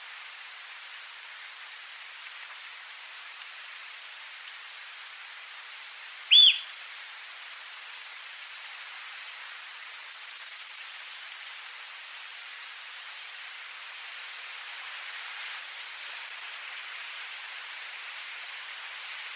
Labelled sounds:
Slaty Finch (Haplospiza rustica)
- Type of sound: song